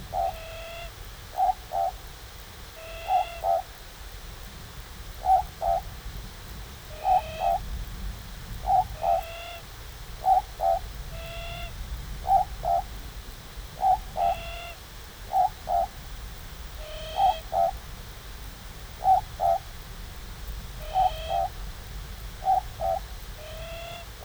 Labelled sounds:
Australian Boobook (Ninox boobook)
- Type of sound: duet, song, Braying call + normal call
- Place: Lethbridge, Golden Plains Shire, Victoria, Australia
- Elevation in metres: 260
- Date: 2023-11-24 00:52